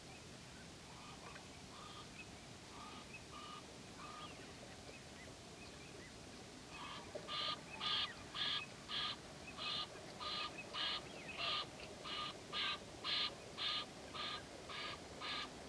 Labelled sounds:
Egyptian Goose (Alopochen aegyptiaca)
- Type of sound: nocturnal flight call
- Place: Radonvilliers, Aube, Grand Est, France
- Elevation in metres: 140
- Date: 2022-01-01 00:00